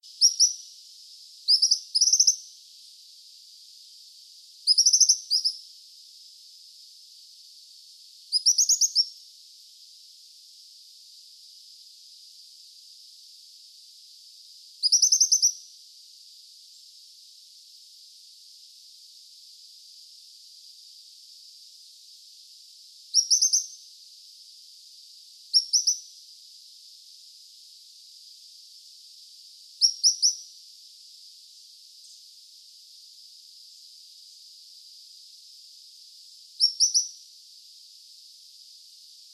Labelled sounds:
Tropical Kingbird (Tyrannus melancholicus)
- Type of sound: call
- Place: Mindo, Pichincha, Ecuador
- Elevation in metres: 1200
- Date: 2015-02-01 16:00